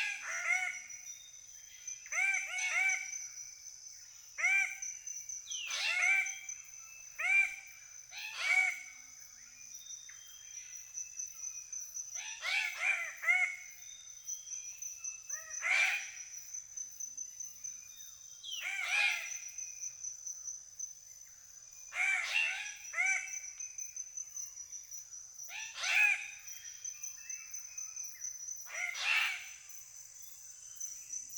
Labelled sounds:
Red Bird-of-paradise (Paradisaea rubra)
- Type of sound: song